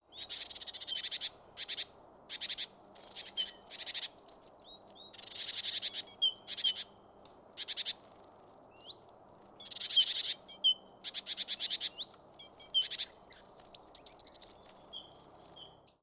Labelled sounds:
Great Tit (Parus major)
- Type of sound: alarm call, call
- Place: Baggböle, Umeå, Västerbottens län, Sweden
- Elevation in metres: 10
- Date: 2019-02-14 10:00
- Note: Sounds uttered upon encounter of a Pygmy Owl